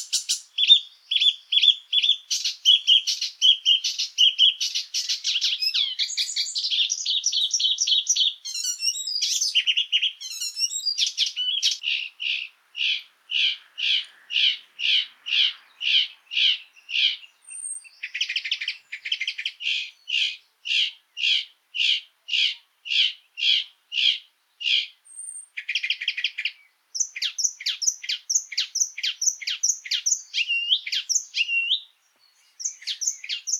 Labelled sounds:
Icterine Warbler (Hippolais icterina)
- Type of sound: song